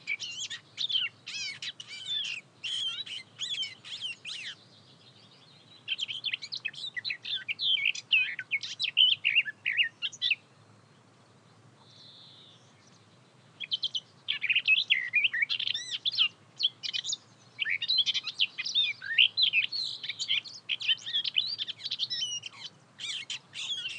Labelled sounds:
Garden Warbler (Sylvia borin)
- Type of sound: song